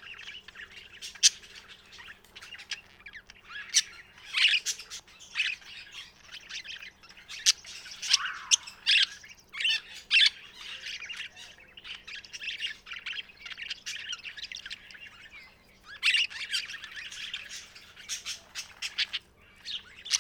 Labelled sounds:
Budgerigar (Melopsittacus undulatus)
- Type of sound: call